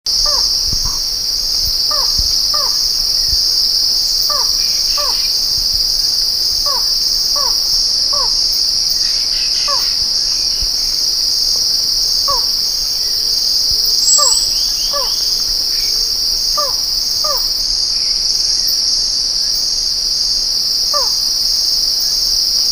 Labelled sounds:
Slaty-legged Crake (Rallina eurizonoides)
- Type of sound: song
- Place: Kokolomboi, Peleng - site 2 above village, Indonesia
- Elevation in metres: 700
- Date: 2009-03-25 14:00
- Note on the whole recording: Previously uploaded on Project Avocet website